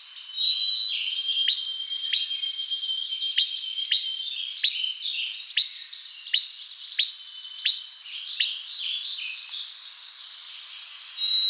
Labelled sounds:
Least Flycatcher (Empidonax minimus)
- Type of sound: song